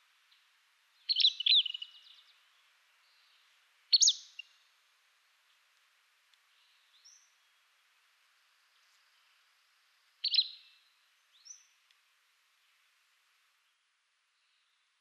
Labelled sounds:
Buff-breasted Flycatcher (Empidonax fulvifrons)
- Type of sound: song phrases